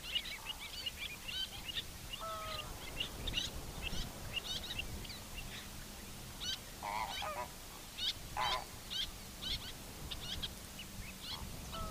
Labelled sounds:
Little Tern (Sternula albifrons)